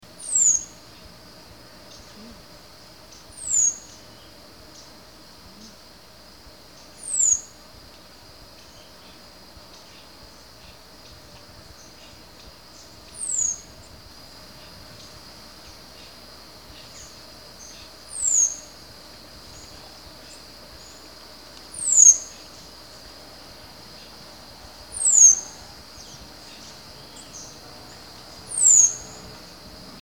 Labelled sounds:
Orange-billed Nightingale-Thrush (Catharus aurantiirostris)
- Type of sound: call
- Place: Highway to Wilson Botanical Garden, Las Cruces, Puntaneras, Costa Rica
- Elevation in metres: 1000
- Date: 1993-11-25